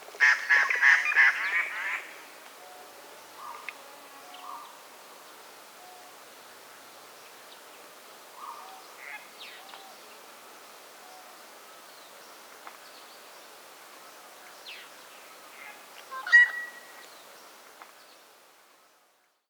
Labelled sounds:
Grey Treepie (Dendrocitta formosae)
- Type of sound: call